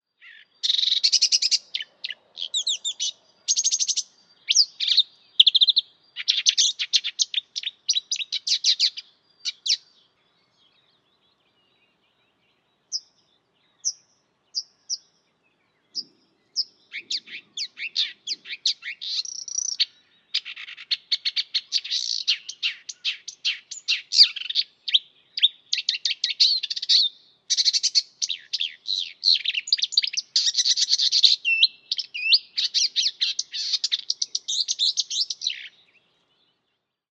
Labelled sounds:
Marsh Warbler (Acrocephalus palustris)
- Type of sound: song
- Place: Älvtået, Sweden
- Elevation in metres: 20
- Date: 2023-06-03 05:00